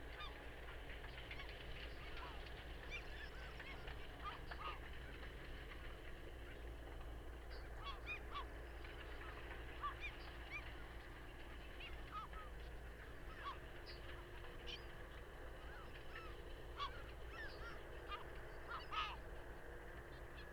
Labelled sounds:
European Herring Gull (Larus argentatus)